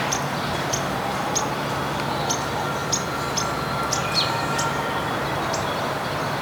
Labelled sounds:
Vermilion Flycatcher (Pyrocephalus obscurus)
- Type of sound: call
- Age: nestling
- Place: Universidad Michoacana university campus, Morelia, Mexico
- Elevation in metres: 1900
- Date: 2012-05-26 11:00
- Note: Noise filtered. Urban park. Fledgling calls